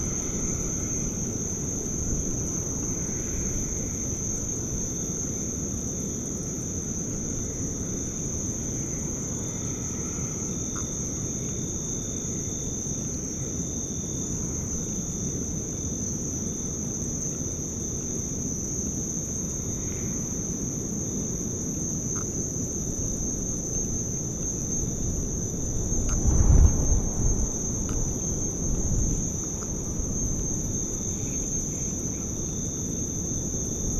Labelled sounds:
Silver-Bell Cricket (Gryllodinus kerkennensis)
- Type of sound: calling song